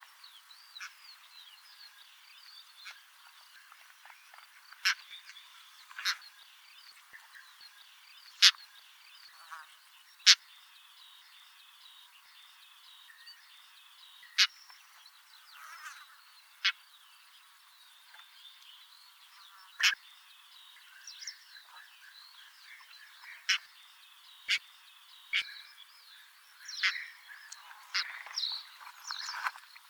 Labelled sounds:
Pied Wheatear (Oenanthe pleschanka)
- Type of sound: call
- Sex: male
- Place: Somova, Comuna Somova, Județul Tulcea, Romania
- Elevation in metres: 110
- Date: 2014-06-22 08:00